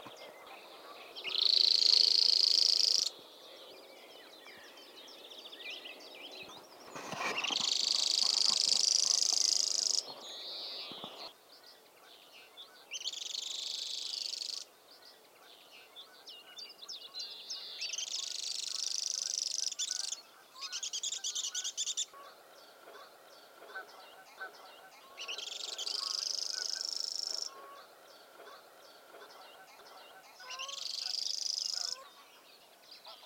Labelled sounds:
Common Grasshopper Warbler (Locustella naevia)
- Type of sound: song
- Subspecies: naevia
- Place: Lexmond, Vijfheerenlanden, Zuid-Holland, Netherlands
- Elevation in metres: 0
- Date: 2020-04-19 07:30